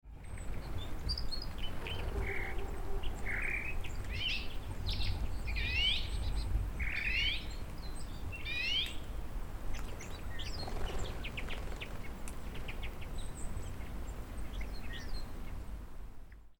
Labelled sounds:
Common Redpoll (Acanthis flammea)
- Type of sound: call
- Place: Gmina Lipowiec Kościelny, mławski, mazowieckie, Poland
- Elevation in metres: 160
- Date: 2014-02-09 09:30